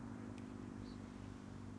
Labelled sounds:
Common Reed Bunting (Emberiza schoeniclus)
- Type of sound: flight call
- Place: Wijk bij Duurstede, Wijk bij Duurstede, Utrecht, Netherlands
- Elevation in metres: 4
- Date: 2020-10-17 11:50
- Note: Flight call given by a bird in a group of 3, given during autumn migration. Olympus LS12 with two Primo EM172 mics. Same group of birds as in XC596046